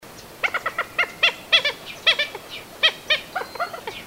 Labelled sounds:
Common Gallinule (Gallinula galeata)
- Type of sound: call
- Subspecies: cachinnans
- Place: Bayou La Batre Ponds, ACBT 50, Bayou La Batre, Alabama, United States
- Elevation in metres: 20
- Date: 2010-10-17